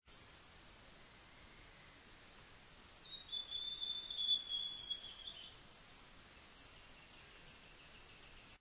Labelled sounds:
Amazonian Grosbeak (Cyanoloxia rothschildii)
- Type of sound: song
- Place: ZF3 road, 80km north of Manaus, Brazil
- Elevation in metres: 120
- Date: 2011-08-22 06:10
- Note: One song, loud and clear